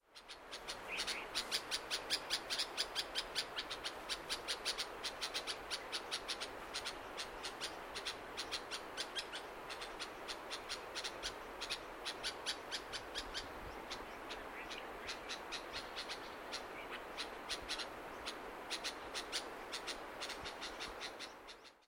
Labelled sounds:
Red-vented Bulbul (Pycnonotus cafer)
- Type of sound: call
- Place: VanGhat Lodge, Marchula, Pauri Garhwal, Uttarakhand, India
- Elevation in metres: 550
- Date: 2017-01-04 17:30